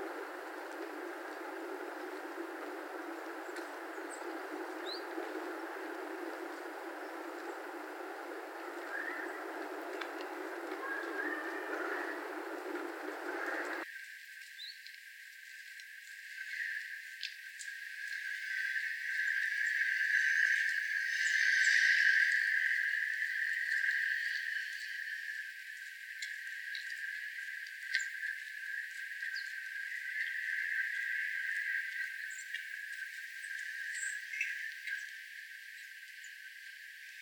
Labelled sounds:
Common Blackbird (Turdus merula)
- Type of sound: call